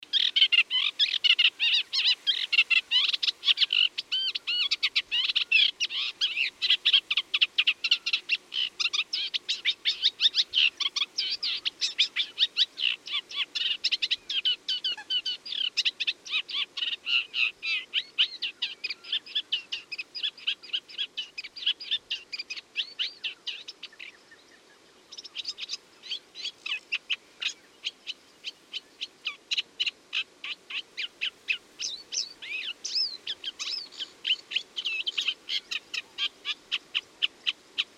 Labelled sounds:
Eurasian Reed Warbler (Acrocephalus scirpaceus)
- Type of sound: song
- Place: Saint-Broladre, Ille-et-Vilaine, Bretagne, France
- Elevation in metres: 10
- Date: 2022-05-30 12:00